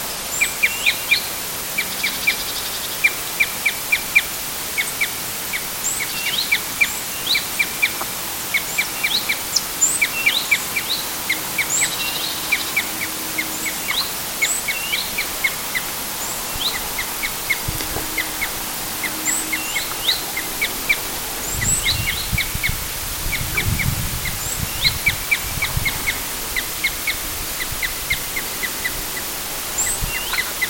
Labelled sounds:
Red Crossbill (Loxia curvirostra)
- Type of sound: call
- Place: Trögden, Uppsala län, Sweden
- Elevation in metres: 10
- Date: 2019-02-22 15:48
- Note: Saw what I believe was a female crossbill, but which one? The call came from a bird sitting in a tree, so not a flight call